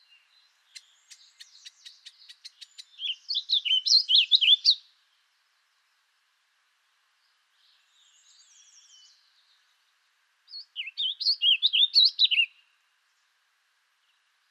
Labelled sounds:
Warbling Vireo (Vireo gilvus)